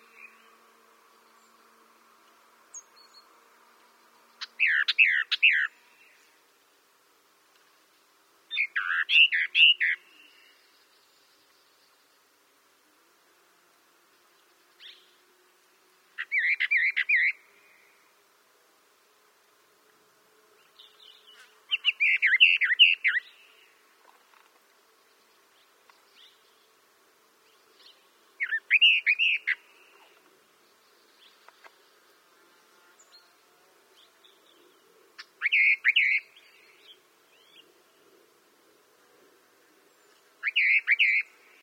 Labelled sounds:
Western Orphean Warbler (Curruca hortensis)
- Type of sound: song